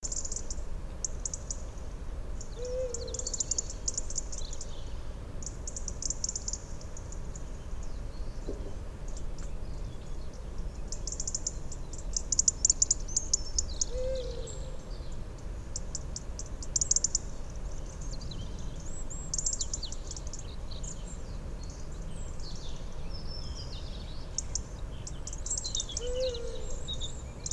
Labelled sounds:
Eurasian Eagle-Owl (Bubo bubo)
- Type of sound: song
- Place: Les Pennes-Mirabeau, Bouches-du-Rhône, Provence-Alpes-Côte d'Azur, France
- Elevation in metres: 160
- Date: 2018-11-15 18:00